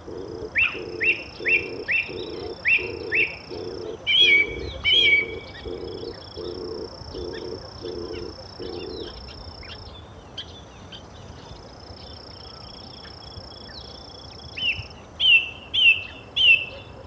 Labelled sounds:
White-collared Blackbird (Turdus albocinctus)
- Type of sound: song